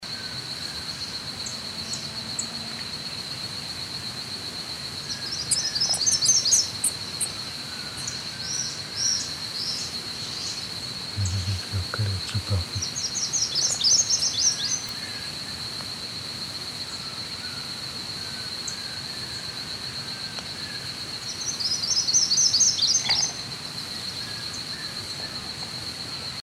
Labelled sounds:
Slate-throated Whitestart (Myioborus miniatus)
- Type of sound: song
- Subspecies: ballux
- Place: Azuay: upper Yunguilla Valley, Ecuador
- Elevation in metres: 1700
- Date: 1998-11-23